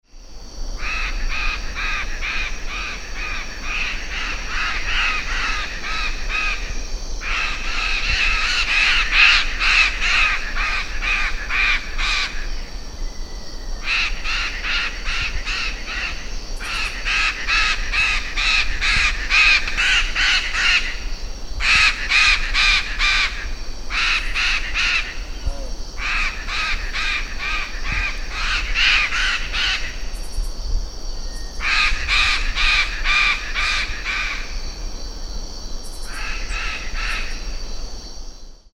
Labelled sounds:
Chestnut-fronted Macaw (Ara severus)
- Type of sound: flight call
- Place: Amazonia Lodge, Alto Madre de Dios, Peru
- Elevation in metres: 550
- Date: 2009-06-04 17:25
- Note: Pair circling in to roost